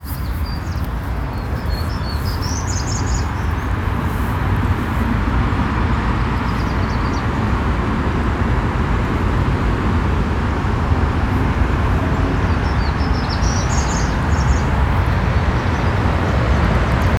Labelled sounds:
Townsend's Warbler (Setophaga townsendi)
- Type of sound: song
- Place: Bond Park (near Los Angeles), Los Angeles County, California, United States
- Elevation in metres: 120
- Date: 2024-04-15 08:30